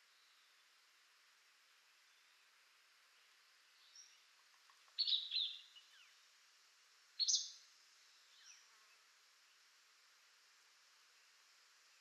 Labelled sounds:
Buff-breasted Flycatcher (Empidonax fulvifrons)
- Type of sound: song phrases